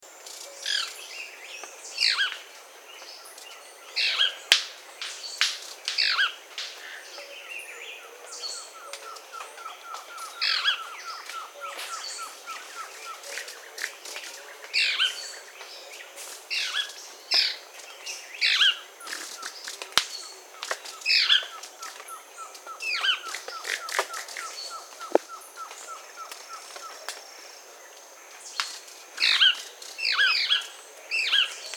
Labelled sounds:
White-bearded Manakin (Manacus manacus)
- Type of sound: lekking
- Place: Rio Caura south of Maripa, Bolivar, Venezuela
- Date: 2007-06-01 10:20